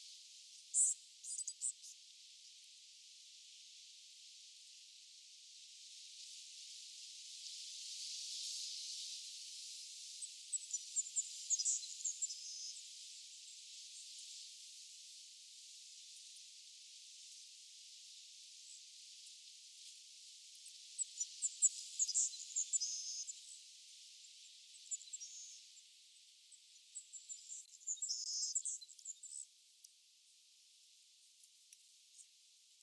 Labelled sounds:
Savannah Sparrow (Passerculus sandwichensis)